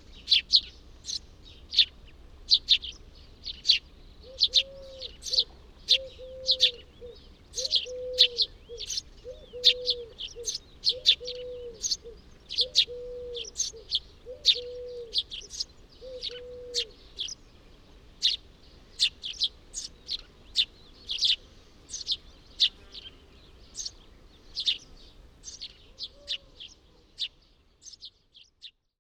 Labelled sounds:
Eurasian Tree Sparrow (Passer montanus)
- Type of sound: call